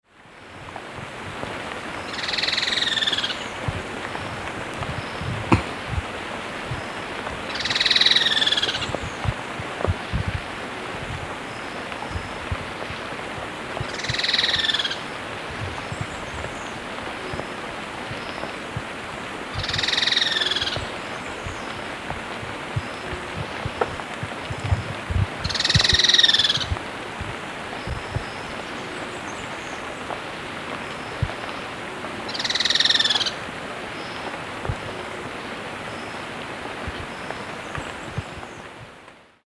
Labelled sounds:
Striped Treehunter (Thripadectes holostictus)
- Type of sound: song
- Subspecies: striatidorsus
- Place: Carchi: Chilma, Ecuador
- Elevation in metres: 2215
- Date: 2002-04-07 07:30